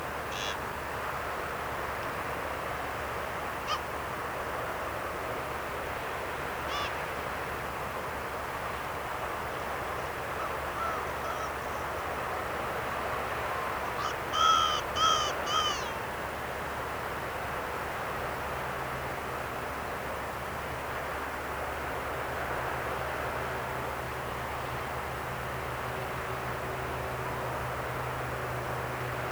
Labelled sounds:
Slender-billed Gull (Chroicocephalus genei)
- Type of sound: call, song
- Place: Arrondissement d'Arles (near Arles), Bouches-du-Rhone, Provence-Alpes-Côte d'Azur, France
- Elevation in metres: 0
- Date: 2022-04-06 06:00